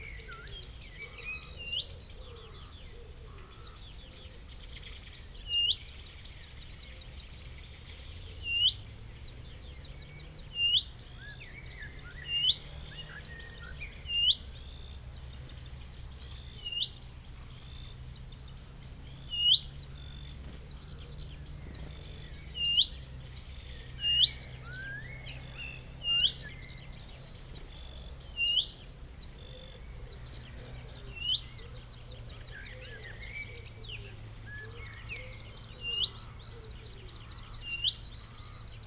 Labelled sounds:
Willow Warbler (Phylloscopus trochilus)
- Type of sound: call, song
- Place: Ryedale District (near West Lutton), North Yorkshire, England, United Kingdom
- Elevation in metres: 100
- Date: 2016-06-21 06:58